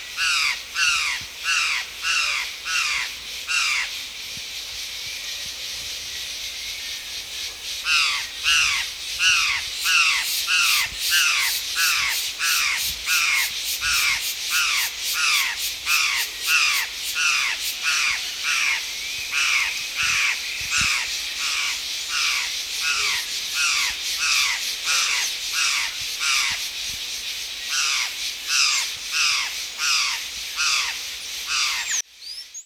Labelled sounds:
Curl-crested Jay (Cyanocorax cristatellus)
- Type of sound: call